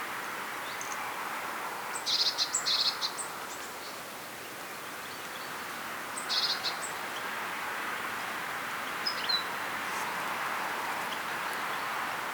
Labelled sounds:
Great Tit (Parus major)
- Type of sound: alarm call